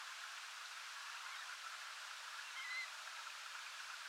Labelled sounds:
Little Grebe (Tachybaptus ruficollis)
- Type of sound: ghostly, nocturnal flight call
- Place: Hov, Uppsala, Uppsala län, Sweden
- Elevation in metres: 30
- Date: 2022-05-21 00:00
- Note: Similar call XC725551, XC727036